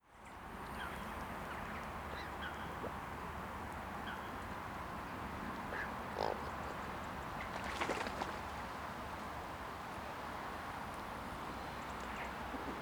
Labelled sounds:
Mute Swan (Cygnus olor)
- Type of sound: call
- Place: Coombe Country park, Coventry, Warwickshire, England, United Kingdom
- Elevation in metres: 80
- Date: 2021-01-24 14:07
- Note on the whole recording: One adult and two juveniles calling